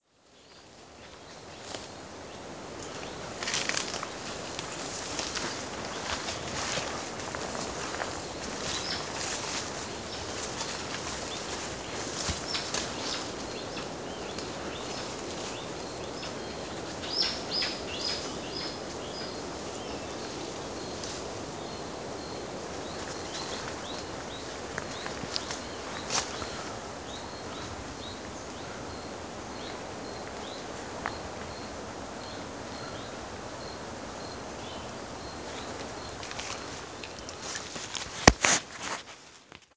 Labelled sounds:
Sickle-winged Guan (Chamaepetes goudotii)
- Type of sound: alarm call
- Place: DMI Agualinda, Apia, Risaralda, Colombia
- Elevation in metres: 2100
- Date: 2016-09-16 10:03